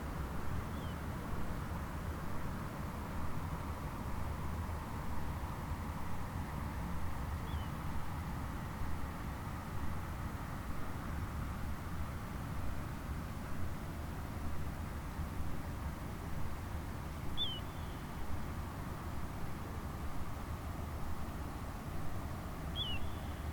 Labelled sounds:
Little Ringed Plover (Charadrius dubius)
- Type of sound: call, flight call, nocturnal flight call
- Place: Ambazac, Haute-Vienne, Nouvelle-Aquitaine, France
- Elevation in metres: 380
- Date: 2021-04-23 23:45